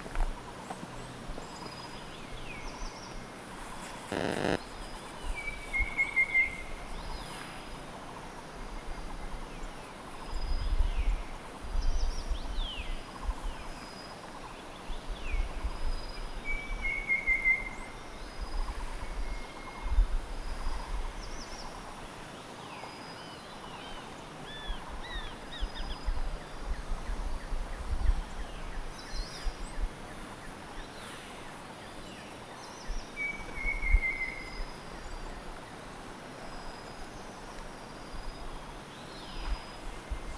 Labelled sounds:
Rufous-capped Babbler (Cyanoderma ruficeps)
- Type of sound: song